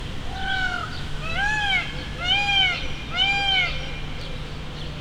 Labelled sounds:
Indian Peafowl (Pavo cristatus)
- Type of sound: call
- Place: Gijón, Asturias, Principado de Asturias, Spain
- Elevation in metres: 10
- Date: 2016-05-12 13:00
- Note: Grabado con Tascam DR-05 y Rode VideoMic Link: Naturale, flora y fauna de Asturias